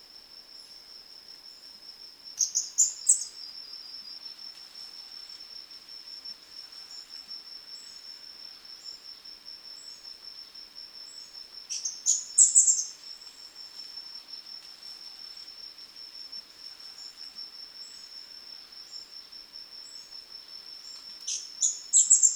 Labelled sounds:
Roraiman Flycatcher (Myiophobus roraimae)
- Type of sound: song